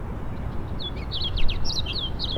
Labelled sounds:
Orchard Oriole (Icterus spurius)
- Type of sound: song
- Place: Fulton, Howard County, Maryland, United States
- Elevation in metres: 130
- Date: 2021-05-03 07:30